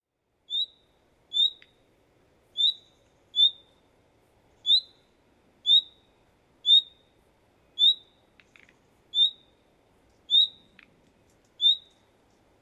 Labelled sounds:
Common Nightingale (Luscinia megarhynchos)
- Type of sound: call
- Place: Strenzfeld, Salzlandkreis, Sachsen-Anhalt, Germany
- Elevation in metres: 80
- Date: 2016-07-17 21:38